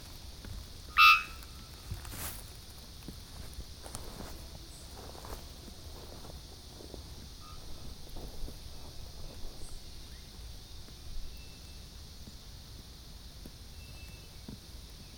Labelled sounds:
Three-wattled Bellbird (Procnias tricarunculatus)
- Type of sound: song
- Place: San Ramon area, Costa Rica
- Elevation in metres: 700
- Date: 2022-04-22 08:30